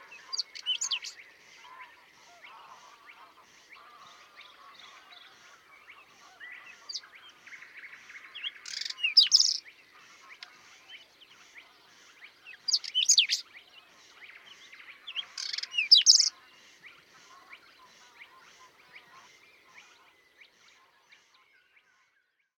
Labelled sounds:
Whinchat (Saxicola rubetra)
- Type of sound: song